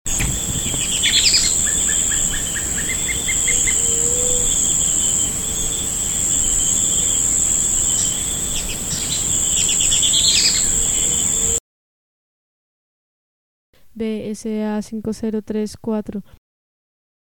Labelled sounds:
Mouse-colored Tyrannulet (Phaeomyias murina)
- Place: Isla de Tierra Bomba, Colombia
- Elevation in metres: 100
- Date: 1996-01-08